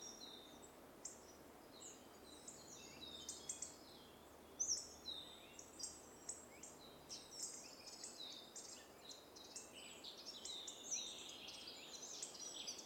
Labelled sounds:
Hawfinch (Coccothraustes coccothraustes)
- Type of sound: call
- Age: adult
- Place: Arrondissement de Châtellerault (near Guesnes), Vienne, Nouvelle-Aquitaine, France
- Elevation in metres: 70
- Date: 2022-04-02 09:30